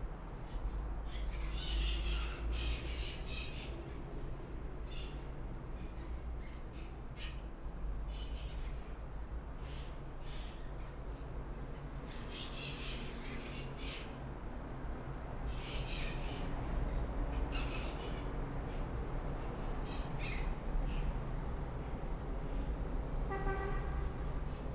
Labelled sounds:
Mitred Parakeet (Psittacara mitratus)